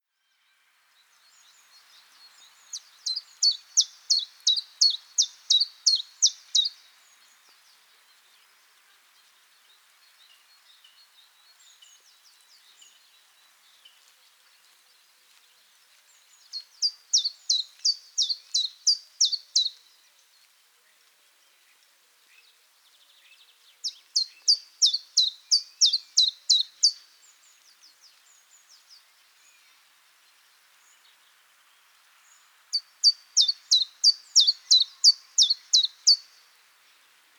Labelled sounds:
Common Chiffchaff (Phylloscopus collybita)
- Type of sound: song
- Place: Tychy, Tychy, śląskie, Poland
- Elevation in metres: 260
- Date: 2019-04-06 13:30